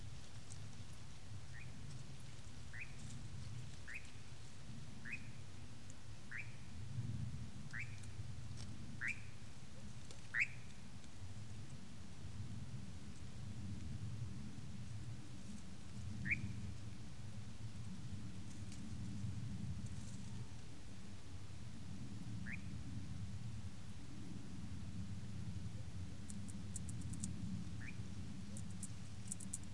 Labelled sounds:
European Nightjar (Caprimulgus europaeus)
- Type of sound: flight call, nocturnal flight call
- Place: Colline du Limon, Mormoiron, France
- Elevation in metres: 340
- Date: 2023-07-23 05:30